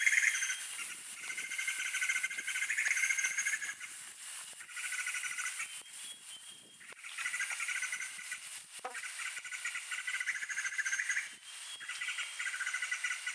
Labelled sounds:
White-headed Wood Hoopoe (Phoeniculus bollei)
- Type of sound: call